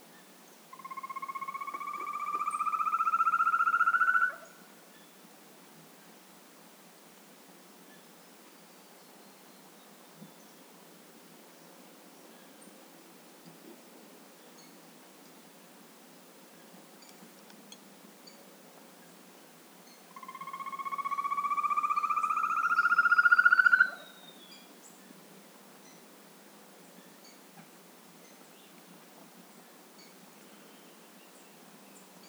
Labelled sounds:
Rufous-tailed Antthrush (Chamaeza ruficauda)
- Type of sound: song